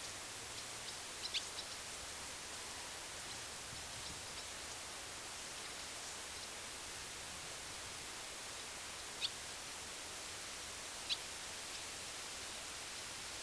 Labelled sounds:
Barn Swallow (Hirundo rustica)
- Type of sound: alarm call